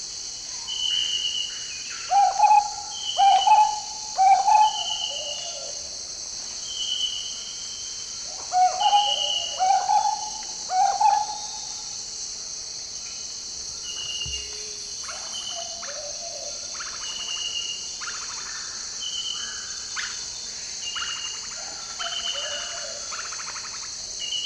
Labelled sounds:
Marbled Wood Quail (Odontophorus gujanensis)
- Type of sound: song